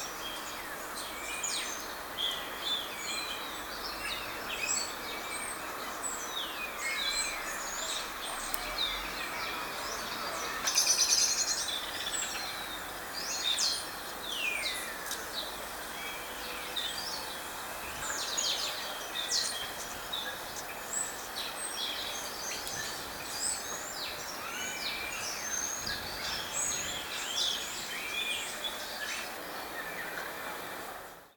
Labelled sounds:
Spotless Starling (Sturnus unicolor)